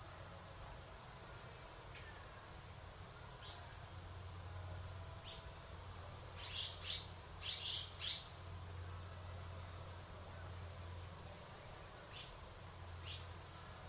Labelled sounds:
Red-rumped Swallow (Cecropis daurica)